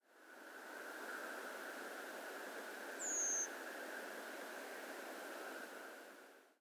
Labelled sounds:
Redwing (Turdus iliacus)
- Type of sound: flight call, nocturnal flight call
- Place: Tychy Hetmańska (near Tychy), Tychy, śląskie, Poland
- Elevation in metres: 260
- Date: 2020-04-13 01:28